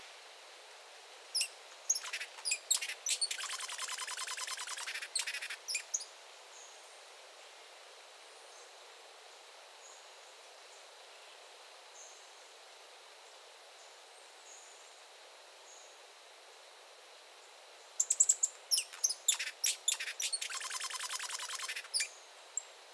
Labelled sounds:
Green-throated Mountaingem (Lampornis viridipallens)
- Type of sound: song
- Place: Lagos de Montebello, Chiapas, Mexico
- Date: 2006-01-10 08:30